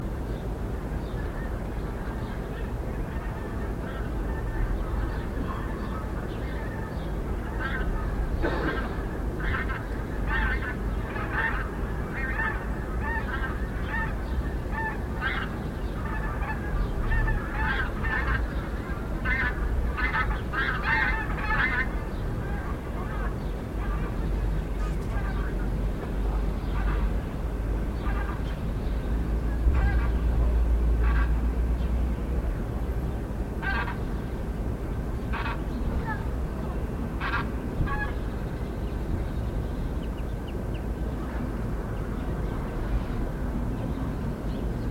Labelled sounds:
Tundra Bean Goose (Anser serrirostris)
- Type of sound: call
- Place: Driel, Overbetuwe, Gelderland, Netherlands
- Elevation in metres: 10
- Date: 2017-01-19 08:40